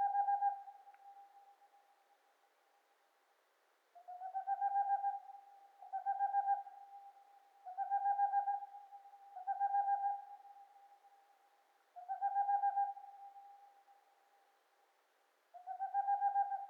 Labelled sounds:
Boreal Owl (Aegolius funereus)
- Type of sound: song